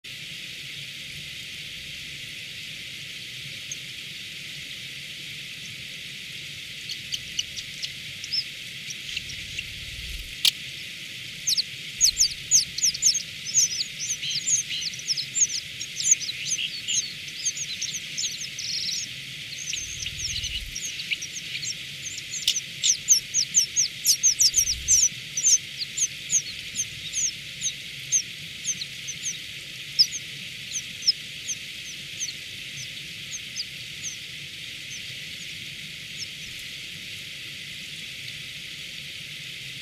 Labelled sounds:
White-throated Dipper (Cinclus cinclus)
- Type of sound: begging call, call, song
- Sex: female, male
- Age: juvenile
- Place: Selva de Irati, Spain
- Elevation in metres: 800
- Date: 2017-04-28